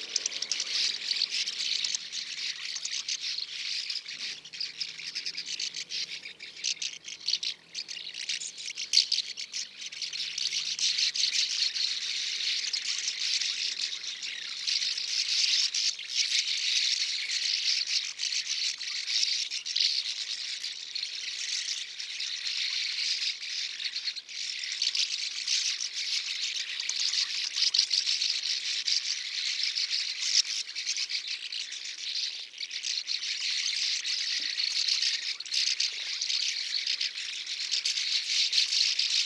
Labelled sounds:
Pale Martin (Riparia diluta)